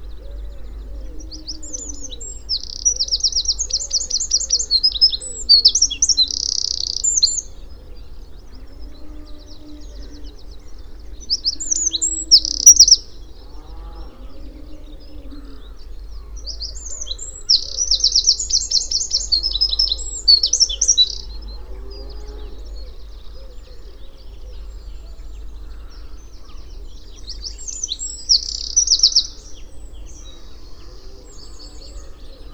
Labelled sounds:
Eurasian Wren (Troglodytes troglodytes)
- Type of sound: song, Bovine
- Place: Tacumshin Lake (East End), County Wexford, Ireland
- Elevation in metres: 0
- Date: 2023-03-05 07:30